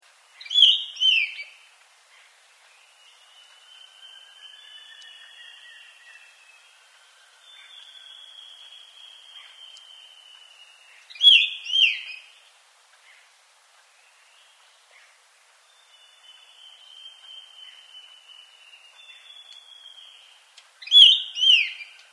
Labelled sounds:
Ringed Antpipit (Corythopis torquatus)
- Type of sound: song
- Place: Bolivia Serranía Pilón, Pilón Lajas Biosphere Reserve, Beni 350 -, Bolivia
- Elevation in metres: 1000
- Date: 1997-06-09 7:23